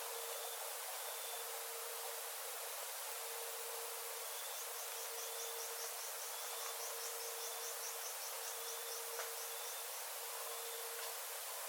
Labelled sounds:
Scimitar-winged Piha (Lipaugus uropygialis)
- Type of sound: flight song